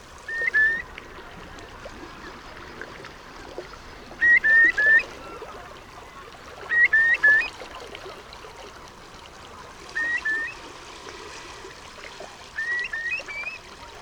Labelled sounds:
Eurasian Curlew (Numenius arquata)
- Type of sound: flight call
- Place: Oost, Oosterend, Texel, Noord-Holland, Netherlands
- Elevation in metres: 0
- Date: 2015-11-08